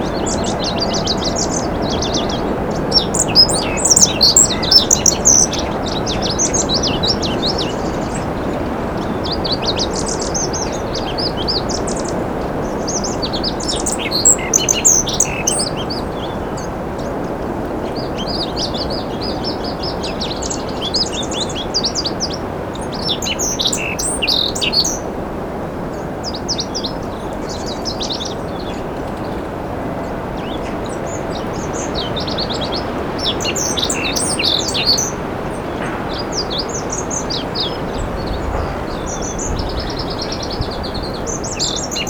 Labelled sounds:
Black-faced Bunting (Emberiza spodocephala)
- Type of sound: song